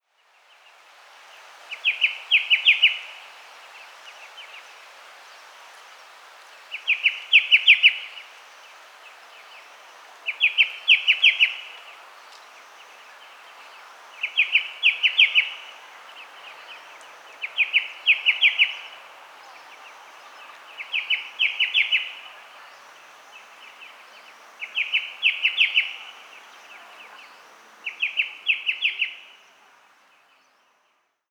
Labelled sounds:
Blyth's Shrike-babbler (Pteruthius aeralatus)
- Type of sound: song
- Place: Mae Phoe Bird Trail, Doi Angkhang, Chiang Mai Province, Thailand
- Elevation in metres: 1500
- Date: 2016-12-25 14:00